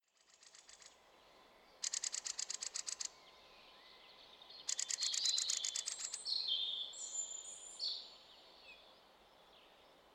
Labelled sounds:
Mistle Thrush (Turdus viscivorus)
- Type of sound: alarm call
- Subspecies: viscivorus
- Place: Vallunga, Selva, Trentino-South Tyrol, Italy
- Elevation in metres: 1800
- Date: 2022-06-22 08:00